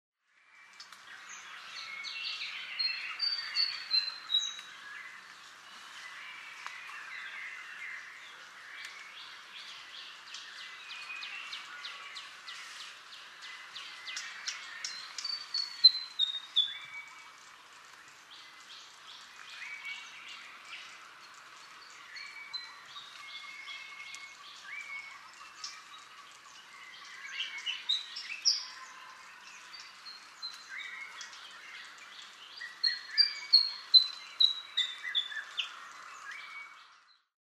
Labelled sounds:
Olive Sunbird (Cyanomitra olivacea)
- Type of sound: song
- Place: Dlinza Forest Nature Reserve, Kwazulu-Natal, South Africa
- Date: 2014-11-01 06:00